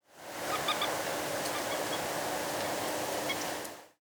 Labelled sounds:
Common Moorhen (Gallinula chloropus)
- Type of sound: nocturnal flight call
- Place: Cordes-sur-Ciel, Tarn, Occitanie, France
- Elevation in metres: 280
- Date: 2022-03-04 23:50